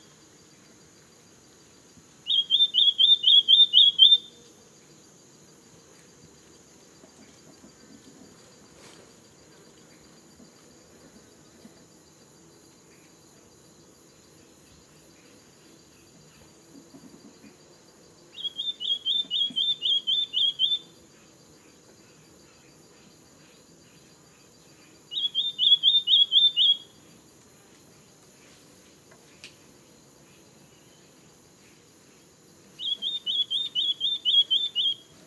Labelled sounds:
Olivaceous Greenlet (Hylophilus olivaceus)
- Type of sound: song